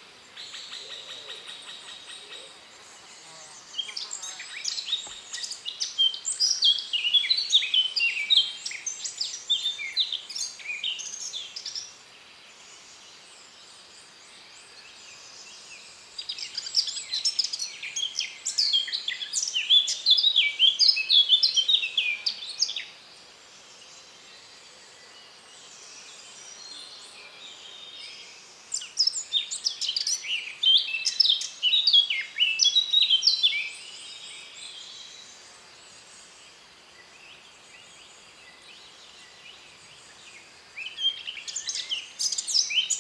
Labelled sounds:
Eurasian Blackcap (Sylvia atricapilla)
- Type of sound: song